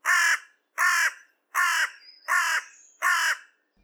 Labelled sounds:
Hooded Crow (Corvus cornix)
- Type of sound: call
- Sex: male
- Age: adult
- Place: Berlin-Kreuzberg, Germany
- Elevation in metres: 40
- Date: 2023-05-22 06:37
- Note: A male Hooded crow (Corvus cornix, same individual as in XC802875) reports the departure of his partner. Urban enviroment with maple, poplar, basswood and plane trees, and also some bushes and lawns. Feeding place covered with gravel. Zoom F2 & Zoom LMF-2. Gain: 20 dB; NR: -18 dB; LPF: Yes (300 Hz @ 48 dB/oct.); HPF: No. 16°C, light wind w, fair sky